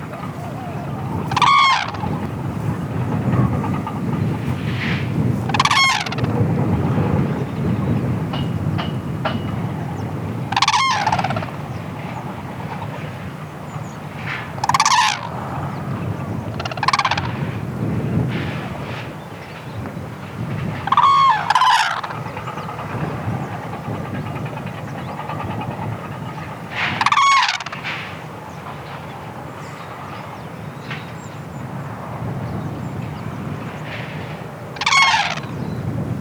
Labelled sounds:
Red-crowned Crane (Grus japonensis)
- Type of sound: song
- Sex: female, male
- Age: adult
- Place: Kushiro, Hokkaido, Japan
- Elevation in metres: 10
- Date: 2023-11-03 07:30